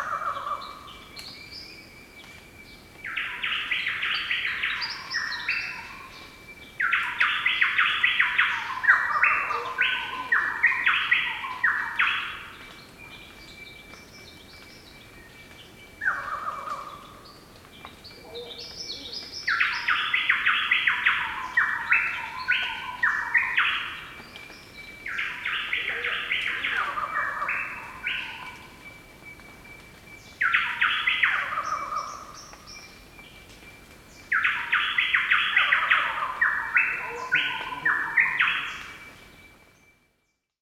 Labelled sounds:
Chowchilla (Orthonyx spaldingii)
- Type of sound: song